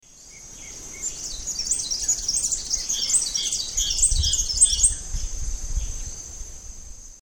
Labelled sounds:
Regal Sunbird (Cinnyris regius)
- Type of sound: song
- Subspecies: regius
- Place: Kibira Forest NP (Teza), Burundi
- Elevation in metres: 2150
- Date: 2011-02-06 12:20
- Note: Syn. Nectarinia regia